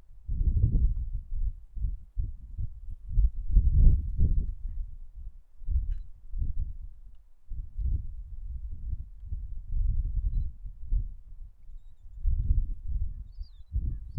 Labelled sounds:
Brown Skua (Stercorarius antarcticus)